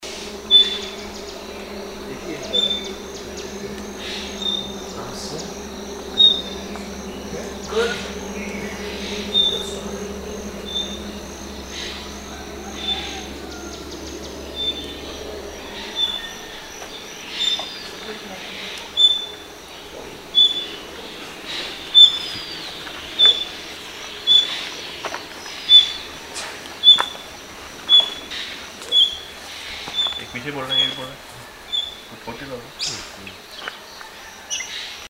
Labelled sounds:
Black-backed Forktail (Enicurus immaculatus)
- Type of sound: song
- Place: Wildgrass Lodge, Golaghat, Assam, India
- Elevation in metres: 90
- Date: 2012-11-23 13:30
- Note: A lone bird inhabiting this stretch of a forested creek lined with bamboo